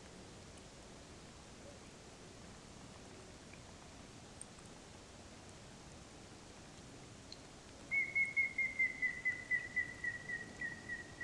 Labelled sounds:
Grey-headed Woodpecker (Picus canus)
- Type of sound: song